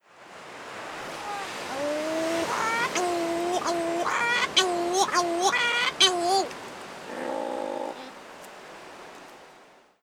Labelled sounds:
Cory's Shearwater (Calonectris borealis)
- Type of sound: call
- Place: Povoação, São Miguel, Açores, Portugal
- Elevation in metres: 1
- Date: 2015-07-06 23:00
- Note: Calling from a hole right under the cliff